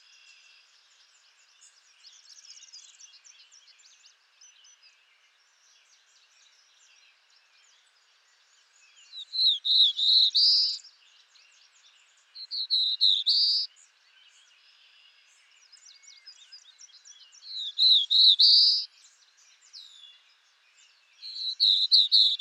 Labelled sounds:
Black-throated Blue Warbler (Setophaga caerulescens)
- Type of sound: song